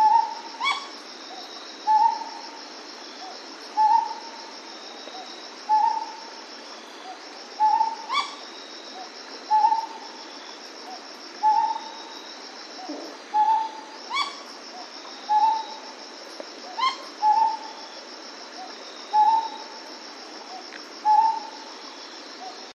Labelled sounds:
Ryukyu Scops Owl (Otus elegans)
- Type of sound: song